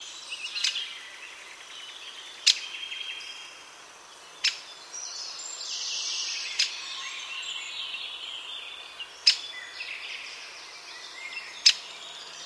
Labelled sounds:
Great Spotted Woodpecker (Dendrocopos major)
- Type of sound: call
- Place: Moirans, France
- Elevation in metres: 200
- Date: 2002-05-12